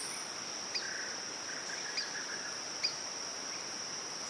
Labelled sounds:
Tataupa Tinamou (Crypturellus tataupa)
- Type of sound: song
- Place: Cotiporã, Rio Grande do Sul, Brazil
- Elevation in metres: 600
- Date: 2013-02-22 08:00